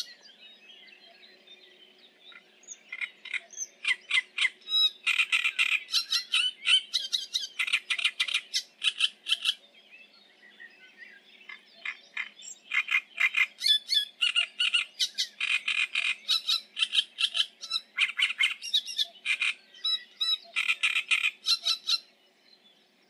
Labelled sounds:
Great Reed Warbler (Acrocephalus arundinaceus)
- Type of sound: song